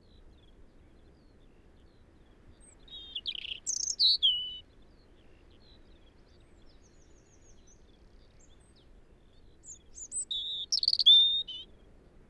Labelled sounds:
European Robin (Erithacus rubecula)
- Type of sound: song